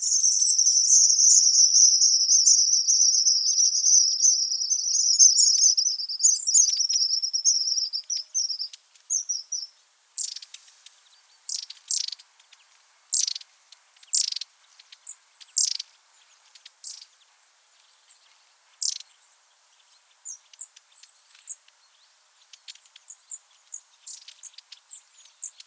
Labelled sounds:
Long-tailed Tit (Aegithalos caudatus)